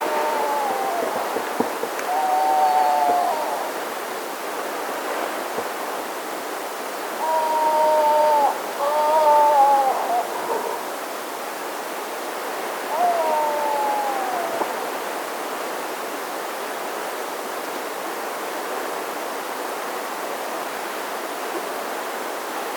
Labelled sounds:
Zino's Petrel (Pterodroma madeira)
- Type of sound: call, flight call, song
- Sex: female, male
- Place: Pico do Arieiro, Madeira, Portugal
- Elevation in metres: 1600
- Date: 2014-08-03 23:31
- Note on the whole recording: Calls of birds at night near the breeding colony, males are higher pitched, females lower, often calling in duett, mostly given in flight. Note also occasional high-pitched calls at about 5 kHz thought to be warning calls indicating that two birds flying around in fog and darkness are getting too close. - Thanks to Hugo and Catarina of Madeira Windbirds for enabling this unforgettable experience and the additional explanations!